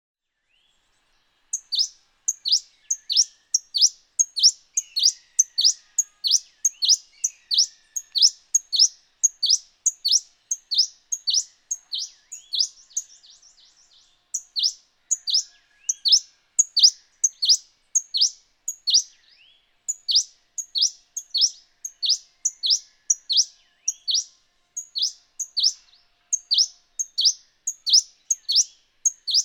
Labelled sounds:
Western Crowned Warbler (Phylloscopus occipitalis)